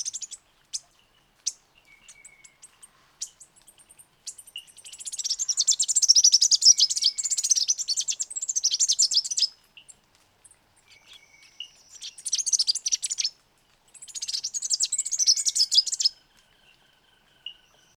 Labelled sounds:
Citrine Warbler (Myiothlypis luteoviridis)
- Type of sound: song